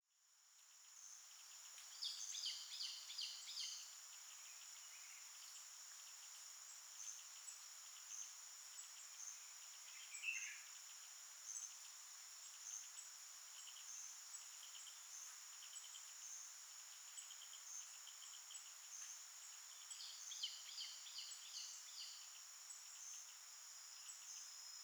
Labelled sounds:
Andaman Serpent Eagle (Spilornis elgini)
- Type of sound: flight call, song
- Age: adult
- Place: Manipur Parvat National Park (aka Mt Harriet) - along road to summit, India
- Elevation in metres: 360
- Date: 2022-12-13 09:00